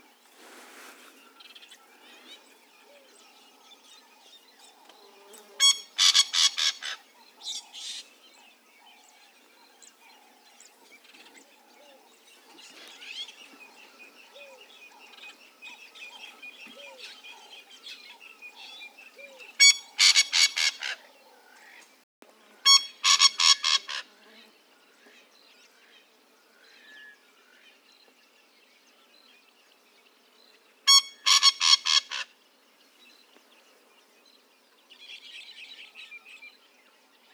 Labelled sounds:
Coqui Francolin (Campocolinus coqui)